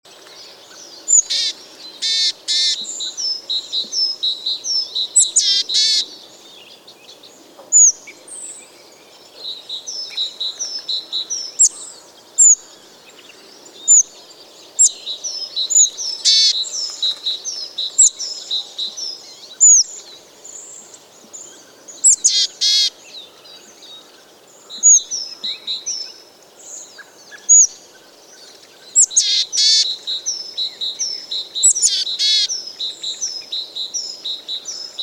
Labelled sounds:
Willow Tit (Poecile montanus)
- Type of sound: call
- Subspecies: rhenanus
- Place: Netherlands Hulkesteinse Bos, Zeewolde, Netherlands
- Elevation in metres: -4
- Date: 2009-02-21 12:00